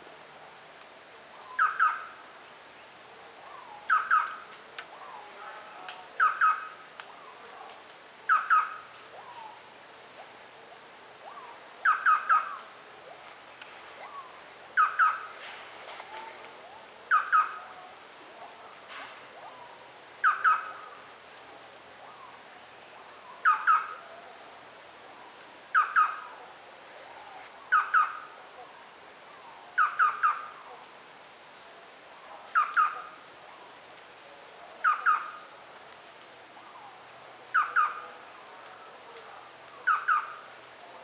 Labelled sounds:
Orange-breasted Trogon (Harpactes oreskios)
- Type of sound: call